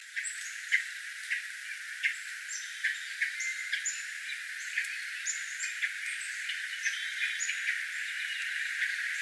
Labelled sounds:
Hermit Thrush (Catharus guttatus)
- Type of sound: call
- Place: Peterborough, Peterborough County, Ontario, Canada
- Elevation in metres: 220
- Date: 2014-10-17 07:30
- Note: Bird seen (speckled thrush) calling from 15 ft. Seen behind Teachers College